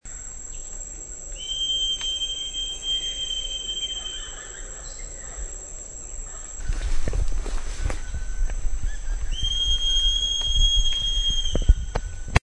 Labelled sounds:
Great Black Hawk (Buteogallus urubitinga)
- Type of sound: call
- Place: Tucuruí dam, right margin of the lake, state of Pará, Brazil
- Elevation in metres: 50
- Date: 2006-05-18 08:30
- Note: canopy, close to water. Not seen. interval of about 30 s between sequences